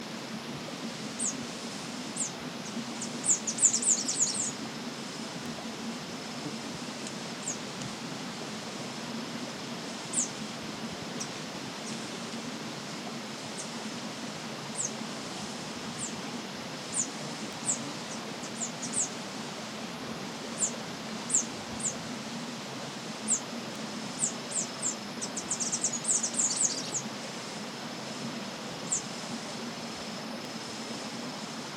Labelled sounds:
Burnished-buff Tanager (Stilpnia cayana)
- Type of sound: call, song
- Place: Gran Sabana southern side, Bolivar, Venezuela
- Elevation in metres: 800
- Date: 2002-07-28 10:00
- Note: ID certainty 100%. (Archiv. tape 155 side A track 32 seq. A)